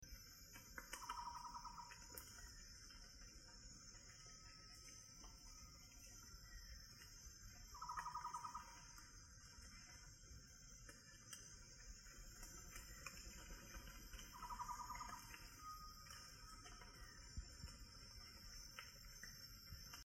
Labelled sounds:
Thrush-like Antpitta (Myrmothera campanisona)
- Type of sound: alarm call
- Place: Finca El Porvenir, Puerto Losada, Colombia
- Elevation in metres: 360
- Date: 2017-10-07 06:00
- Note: Entre arbustos y vegetación de sotobosque densa, no visible. Pareja